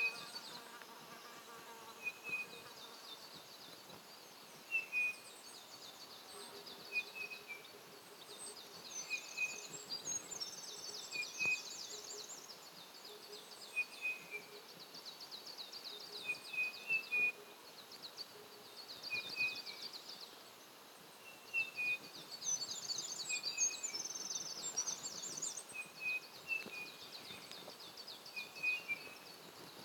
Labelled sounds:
Taiwan Bullfinch (Pyrrhula owstoni)
- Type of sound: song